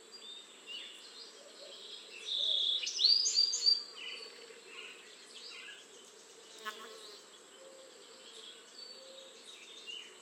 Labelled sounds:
Common Ground Dove (Columbina passerina)
- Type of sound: song